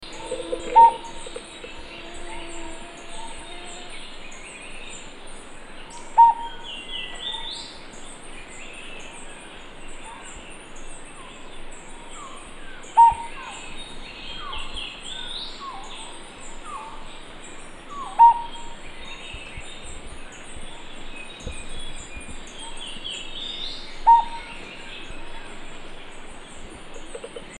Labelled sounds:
Blue-throated Motmot (Aspatha gularis)
- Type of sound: song
- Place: track to peak nr Quetzal camp, El Triunfo, Mexico
- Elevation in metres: 2300
- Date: 2015-03-14 06:32